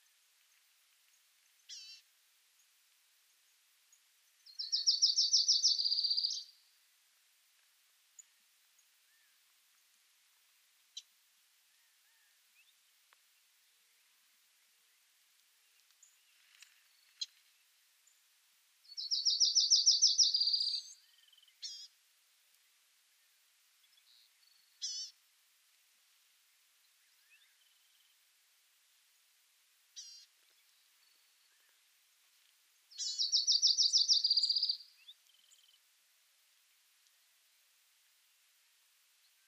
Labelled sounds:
Lucy's Warbler (Leiothlypis luciae)
- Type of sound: song